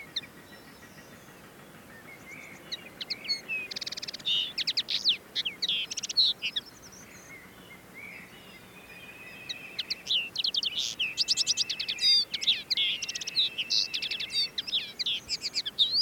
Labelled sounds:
Common Linnet (Linaria cannabina)
- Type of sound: song